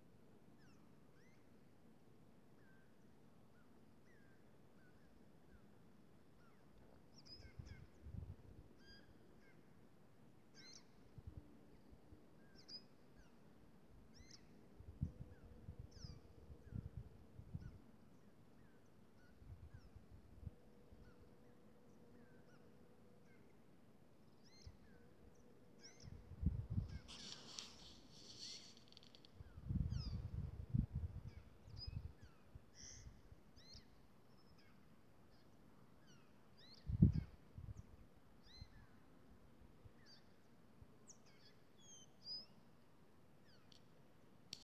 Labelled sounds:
Common Linnet (Linaria cannabina)
- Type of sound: duet, song
- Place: Tehran Province, Iran
- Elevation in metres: 3100
- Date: 2020-07-17 11:30